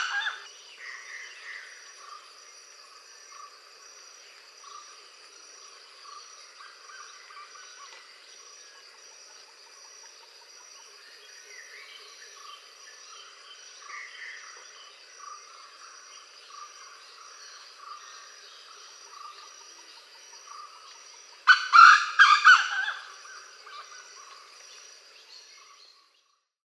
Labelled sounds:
Grey Junglefowl (Gallus sonneratii)
- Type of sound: call